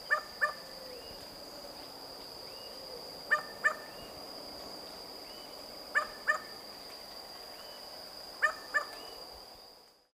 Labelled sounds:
White-naped Jay (Cyanocorax cyanopogon)
- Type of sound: call